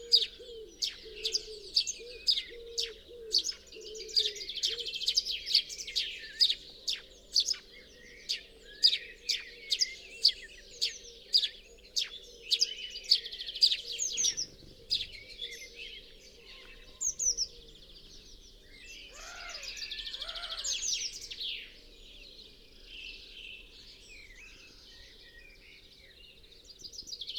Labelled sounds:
Eurasian Tree Sparrow (Passer montanus)
- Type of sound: call